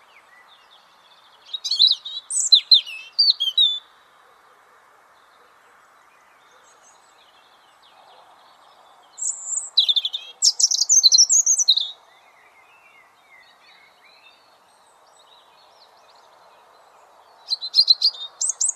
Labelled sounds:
European Robin (Erithacus rubecula)